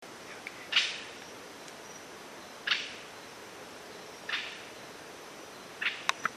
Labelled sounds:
Ringed Kingfisher (Megaceryle torquata)
- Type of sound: call
- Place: Paranaguá, Paranaguá, Parana, Brazil
- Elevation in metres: 10
- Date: 2011-06-25 09:00